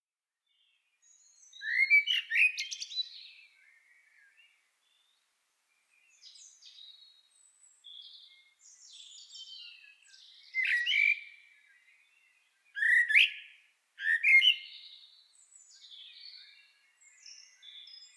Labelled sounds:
Common Blackbird (Turdus merula)
- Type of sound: dawn song
- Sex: male
- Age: adult
- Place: Essen-Werden, Ruhrgebiet, Nordrhein-Westfalen, Germany
- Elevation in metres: 100
- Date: 2018-04-01 05:57
- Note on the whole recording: 85 - ÄA14